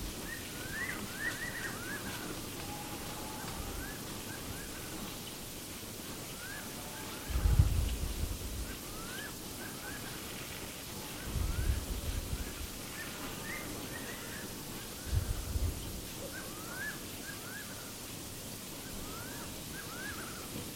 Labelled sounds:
Fiery-necked Nightjar (Caprimulgus pectoralis)
- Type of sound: call